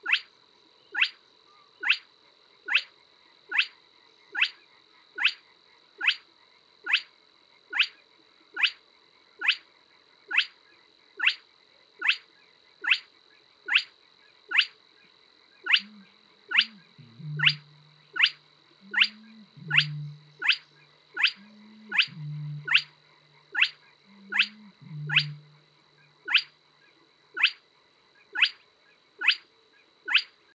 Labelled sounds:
Spotted Crake (Porzana porzana)
- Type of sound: song